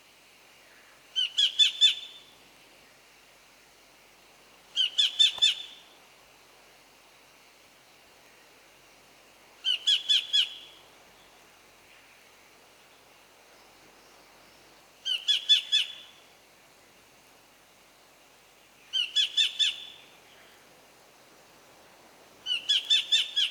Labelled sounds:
Collared Kingfisher (Todiramphus chloris)
- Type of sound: call